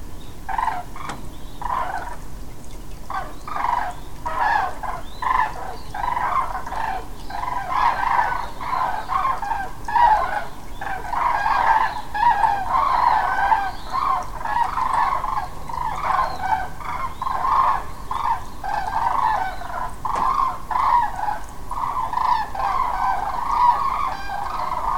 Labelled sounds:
Common Crane (Grus grus)